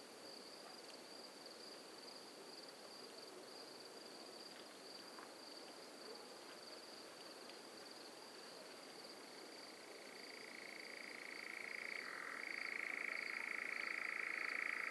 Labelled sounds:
European Nightjar (Caprimulgus europaeus)